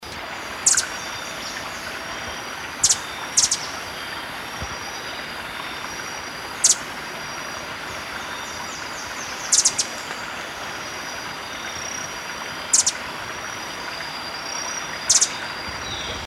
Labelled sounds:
Ecuadorian Piedtail (Phlogophilus hemileucurus)
- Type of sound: call
- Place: Napo: Napo Galeras, Ecuador
- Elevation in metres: 1175
- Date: 2005-03-31 08:30
- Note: Bird hanging in mist net. Humid primary forest